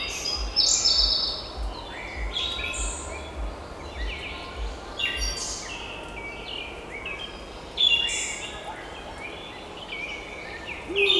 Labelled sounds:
Ural Owl (Strix uralensis)